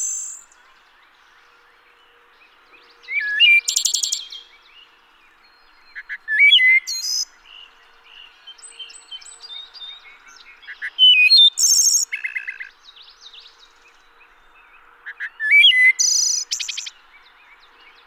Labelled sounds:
Wood Thrush (Hylocichla mustelina)
- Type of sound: song